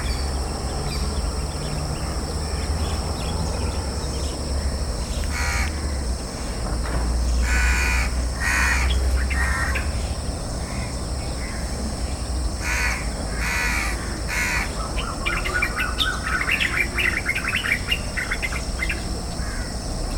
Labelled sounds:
White-browed Bulbul (Pycnonotus luteolus)
- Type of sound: call